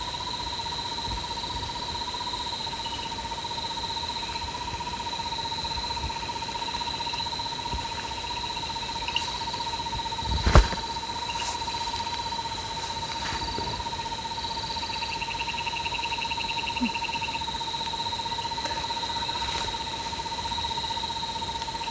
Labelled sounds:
Buff-fronted Owl (Aegolius harrisii)
- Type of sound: song